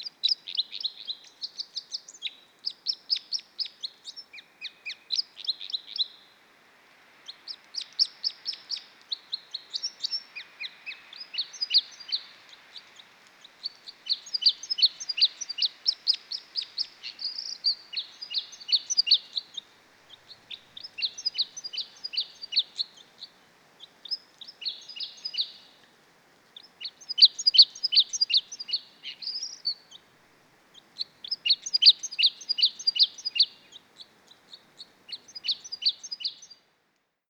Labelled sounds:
Red Crossbill (Loxia curvirostra)
- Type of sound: song